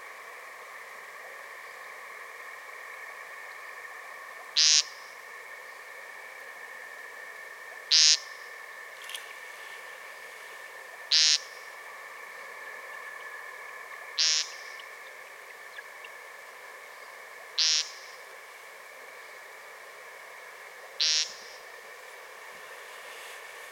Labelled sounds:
American Woodcock (Scolopax minor)